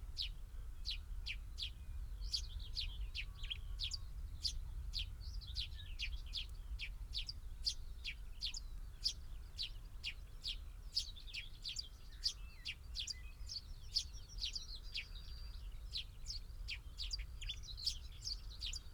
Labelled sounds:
Common Whitethroat (Curruca communis)
- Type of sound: song